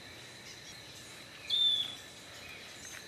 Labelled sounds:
Rufous Casiornis (Casiornis rufus)
- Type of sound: call
- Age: adult
- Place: Caturaí-Goiás Rio dos peixes, Brazil
- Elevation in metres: 700
- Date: 2023-05-09 7:14
- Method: in the hand